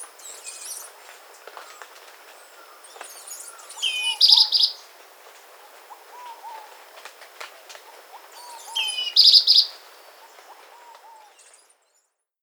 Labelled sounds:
Orange-bellied Euphonia (Euphonia xanthogaster)
- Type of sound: call